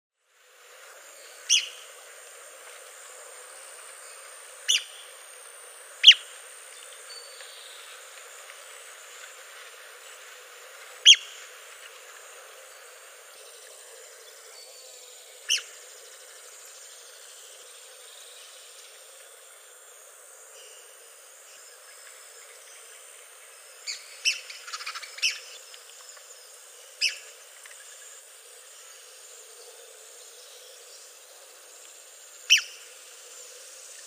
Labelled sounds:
Red-cockaded Woodpecker (Leuconotopicus borealis)
- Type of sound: call, flight call
- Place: Three Lakes WMA, Kenansville, Osceola, Florida, United States
- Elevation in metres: 20
- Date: 2013-07-26 09:18
- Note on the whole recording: several birds were present (perhaps only one recorded here) , and another flew in and called towards end of recording